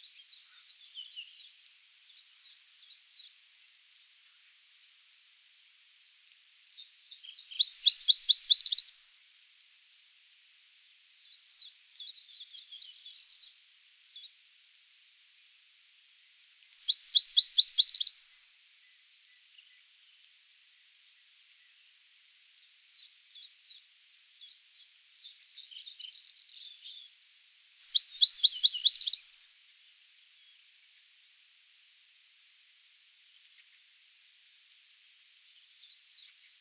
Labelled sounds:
Common Reed Bunting (Emberiza schoeniclus)
- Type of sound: song